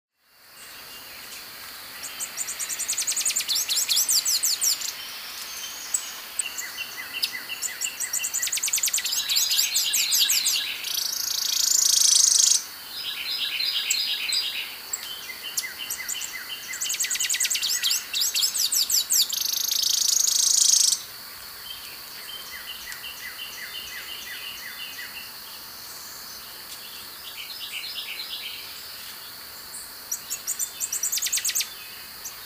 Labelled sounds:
Worm-eating Warbler (Helmitheros vermivorum)
- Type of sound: song
- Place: Viera Wetlands, Florida, United States
- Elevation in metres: 10
- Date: 2018-04-12 08:51